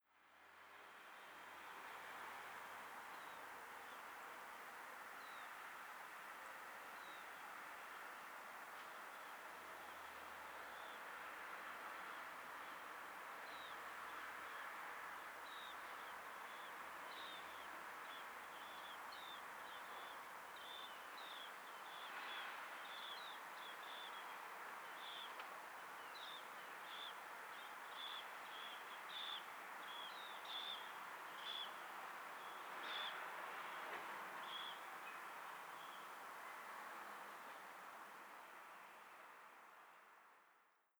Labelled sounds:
Dunlin (Calidris alpina)
- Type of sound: flight call
- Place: Hochdorf / Enz, Baden-Württemberg, Germany
- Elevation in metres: 360
- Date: 2023-09-27 06:24
- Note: Migration over village. Volume +15 dB, HPF 2000 Hz 6 dB 400 Hz 6 dB